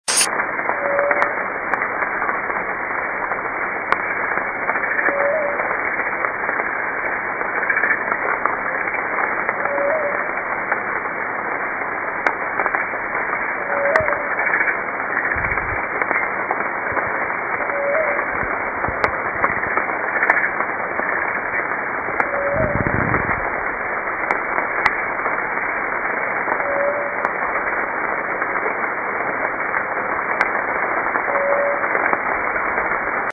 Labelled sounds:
Grey-fronted Dove (Leptotila rufaxilla)
- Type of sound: call
- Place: Serra dos Carajás, PA, Brazil
- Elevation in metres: 200
- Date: 2010-02-02 07:00
- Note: Heavily filtered. Unusual call